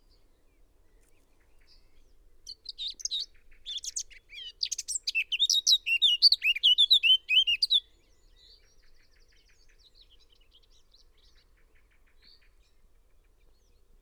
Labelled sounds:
Eurasian Blackcap (Sylvia atricapilla)
- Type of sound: song
- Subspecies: atricapilla
- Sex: male
- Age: adult
- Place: Ryedale District (near Helperthorpe), North Yorkshire, England, United Kingdom
- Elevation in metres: 80
- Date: 2023-05-17 07:23